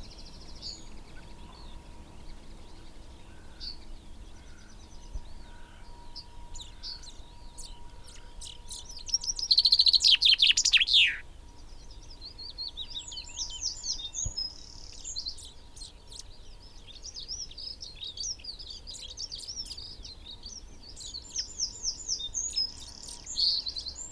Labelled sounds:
Common Chaffinch (Fringilla coelebs)
- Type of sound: song